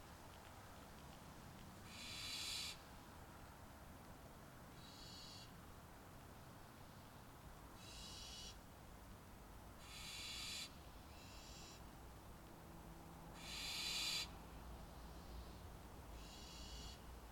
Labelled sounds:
Western Barn Owl (Tyto alba)